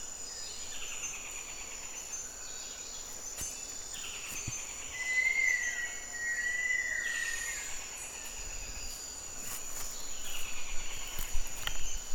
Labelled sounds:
Little Tinamou (Crypturellus soui)
- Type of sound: song